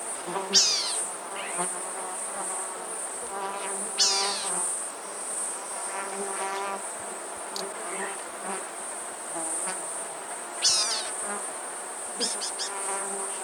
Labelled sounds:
Blue-grey Gnatcatcher (Polioptila caerulea)